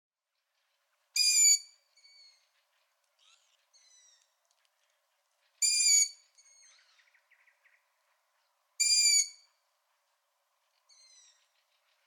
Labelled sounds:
Long-eared Owl (Asio otus)
- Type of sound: begging call
- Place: Huddinge, Huddinge, Stockholms län, Sweden
- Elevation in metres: 30
- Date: 2017-06-03 23:00